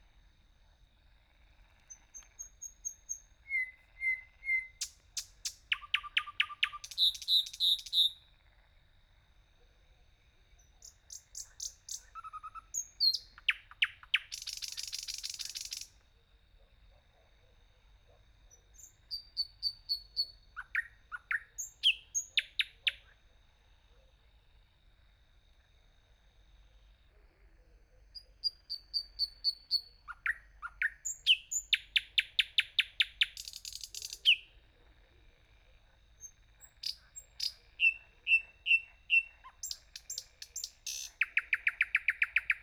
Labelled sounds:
Thrush Nightingale (Luscinia luscinia)
- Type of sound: song
- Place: Šulemúv dolec, Gajary, Slovakia
- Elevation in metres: 150
- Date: 2018-05-28 23:55